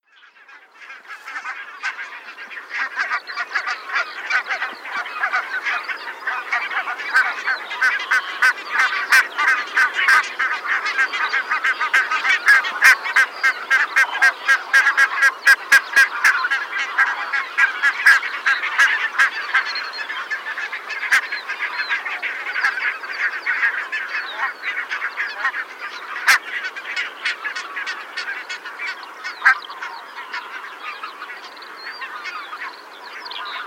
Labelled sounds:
Barnacle Goose (Branta leucopsis)
- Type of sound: call, flight call
- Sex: female, male
- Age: adult
- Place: Hjälstaviken, Sweden
- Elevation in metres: 0
- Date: 2021-03-27 13:00
- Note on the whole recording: 300 Barnacle Goose feeding in stubble field, with Common Crane calling in the background